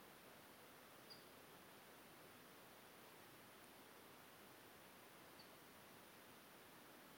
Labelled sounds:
Eurasian Coot (Fulica atra)
- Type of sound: nocturnal flight call
- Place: Écretteville-lès-Baons, Seine-Maritime, Normandie, France
- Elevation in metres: 130
- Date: 2020-04-26 22:30